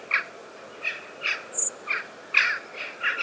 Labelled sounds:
Common Blackbird (Turdus merula)
- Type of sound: call
- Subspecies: merula
- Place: Ertvelde, Oost-Vlaanderen, Vlaams Gewest, Belgium
- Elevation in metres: 10
- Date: 2022-09-04 07:00